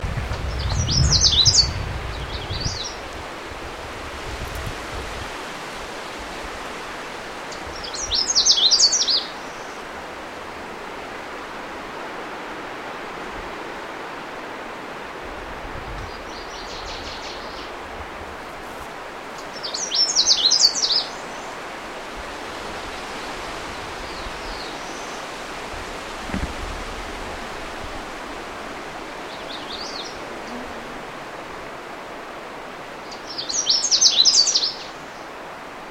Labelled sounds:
Canada Warbler (Cardellina canadensis)
- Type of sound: song
- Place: Katahdin Woods & Waters National Monument, Swift Brook Road, Penobscot County, Maine, United States
- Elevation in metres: 200
- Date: 2017-06-14 07:51
- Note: Recorded along the edge of Swift Brook Road east of the fork to Lunksoos Camps/Sandbank Campsite. Mixed hardwood forest with swampy areas. Equipment: Sony PCM-M10 recorder and a Sennheiser ME67 microphone. Edits to the file: trimmed and normalized to -3 dB